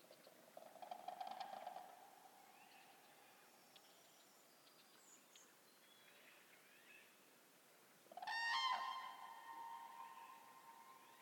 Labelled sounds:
Common Crane (Grus grus)
- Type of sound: duet
- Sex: female, male
- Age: adult
- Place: Molozew Dune Reserve, Gmina Jabłonna Lacka (near Mołożew-Wieś), Sokołów County, Masovian Voivodeship, Poland
- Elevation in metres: 110
- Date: 2023-07-21 04:30
- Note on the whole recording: river, purring at first